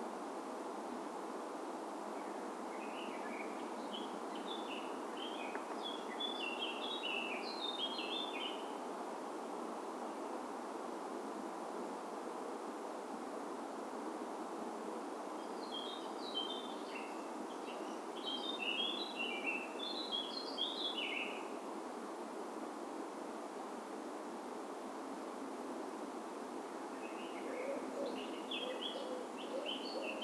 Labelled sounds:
Eurasian Blackcap (Sylvia atricapilla)
- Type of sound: song